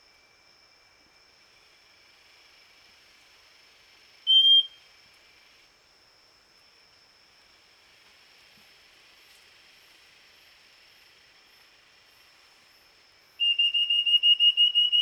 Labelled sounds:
Wing-banded Wren (Microcerculus bambla)
- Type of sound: song